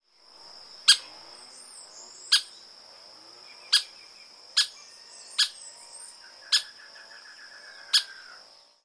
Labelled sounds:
Streaked Flycatcher (Myiodynastes maculatus)
- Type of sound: call
- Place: Memorias del Bosque, Alejandría, Antioquia, Colombia
- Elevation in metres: 1700
- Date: 2020-04-17 08:30